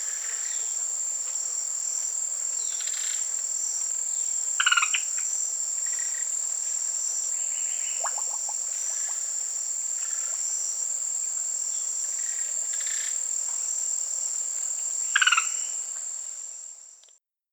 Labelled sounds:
Rusty-fronted Tody-Flycatcher (Poecilotriccus latirostris)